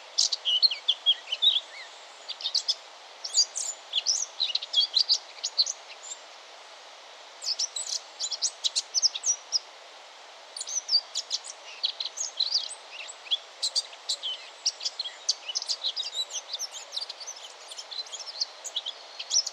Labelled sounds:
Eurasian Blackcap (Sylvia atricapilla)
- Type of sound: song